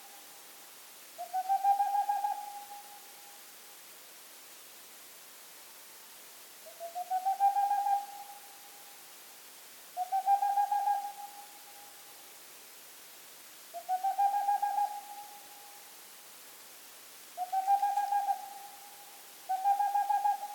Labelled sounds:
Boreal Owl (Aegolius funereus)
- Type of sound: song